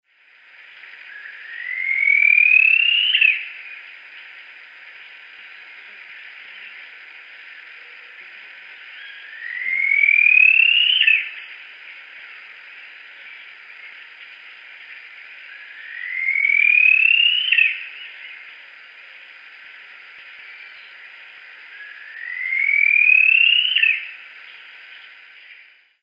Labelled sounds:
Russet-winged Spadebill (Platyrinchus leucoryphus)
- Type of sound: song
- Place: Ocampos, San Rafael, Paraguay
- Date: 2001-10-16